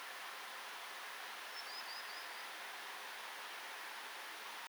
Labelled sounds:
Common Sandpiper (Actitis hypoleucos)
- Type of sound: nocturnal flight call
- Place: Châlons-en-Champagne, Marne, Grand Est, France
- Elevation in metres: 80
- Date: 2020-05-04 03:00